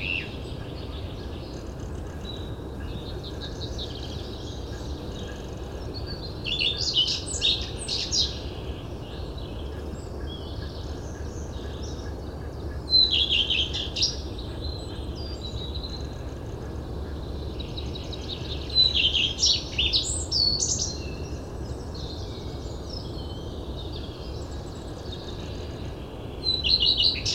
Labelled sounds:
Common Redstart (Phoenicurus phoenicurus)
- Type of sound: song